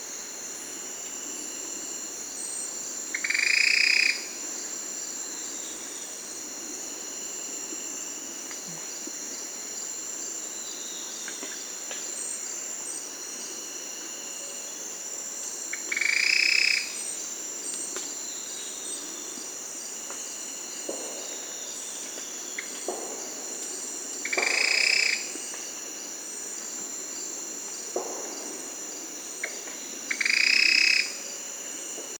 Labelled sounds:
Helmeted Pygmy Tyrant (Lophotriccus galeatus)